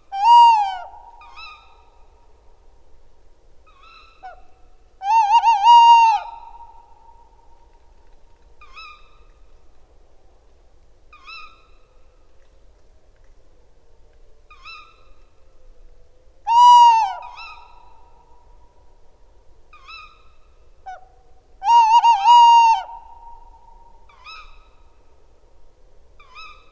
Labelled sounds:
Tawny Owl (Strix aluco)